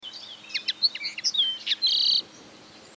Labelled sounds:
Common Linnet (Linaria cannabina)
- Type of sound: song
- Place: De Cocksdorp, Texel, Netherlands
- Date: 2009-05-01